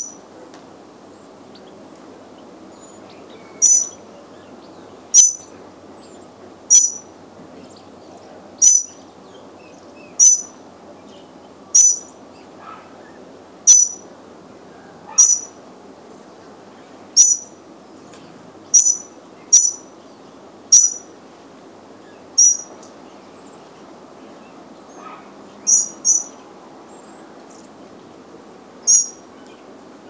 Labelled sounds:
Dunnock (Prunella modularis)
- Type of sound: call